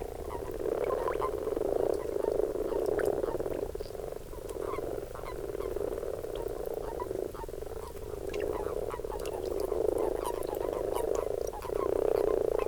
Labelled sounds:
Common Frog (Rana temporaria)
- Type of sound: advertisement call